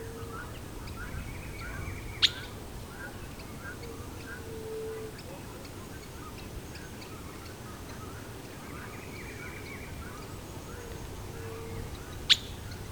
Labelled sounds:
Streaked Flycatcher (Myiodynastes maculatus)
- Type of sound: call